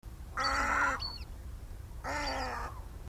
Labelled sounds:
Little Egret (Egretta garzetta)
- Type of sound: flight call
- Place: salinas de bonanza, sanlúcar de barrameda, cádiz, andalucía, Spain
- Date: 2017-08-12
- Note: Marisma salinera salobre cerca de una caseta de bombeo de aguas que se utiliza para trasladar el agua de una tabla de desecación a otra. En este punto se concentran muchas aves porque al remover la maquinaria el agua saca a flote muchos animalillos que pueden comer